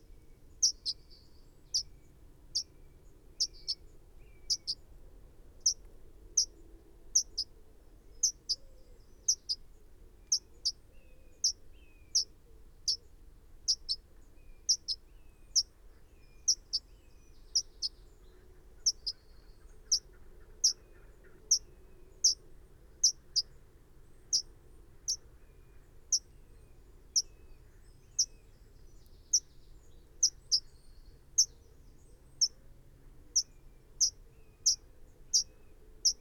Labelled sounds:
Yellowhammer (Emberiza citrinella)
- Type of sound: call